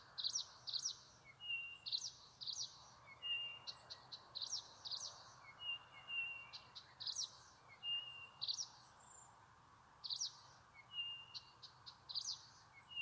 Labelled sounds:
Blyth's Reed Warbler (Acrocephalus dumetorum)
- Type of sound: song